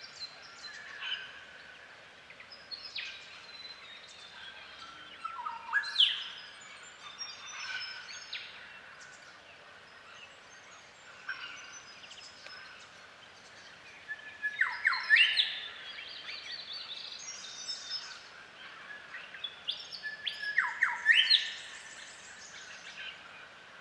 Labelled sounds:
Grey Shrikethrush (Colluricincla harmonica)
- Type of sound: song